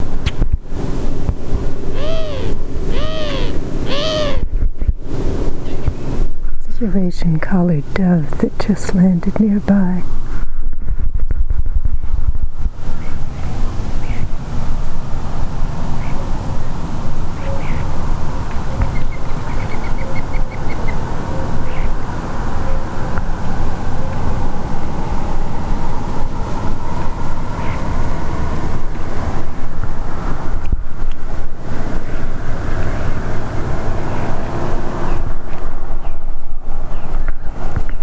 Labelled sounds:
Eurasian Collared Dove (Streptopelia decaocto)
- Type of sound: Wind, call, song, traffic noise, wingsounds of the doves
- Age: adult
- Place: Saint James City, Lee County, Florida, United States
- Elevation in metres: 0
- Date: 2021-12-26 07:30
- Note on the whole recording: Birds perched together on telephone wires when they weren't flying short distances. Two distinct calls on the recording as well as wingsounds of the same species. Probably both sexes present Palm trees and other native trees and plants lined the road as well as cultivated gardens